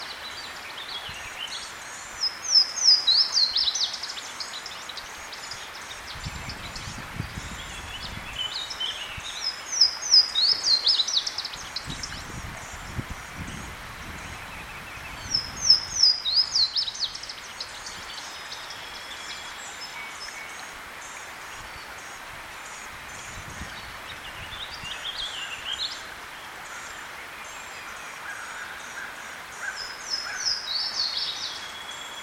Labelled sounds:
Louisiana Waterthrush (Parkesia motacilla)
- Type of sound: song
- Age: adult
- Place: Brookville Township (near Brookville), Franklin County, Indiana, United States
- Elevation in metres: 240
- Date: 2022-05-04 12:08
- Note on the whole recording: One of two birds singing along a stream adjacent to a parking lot and boat ramp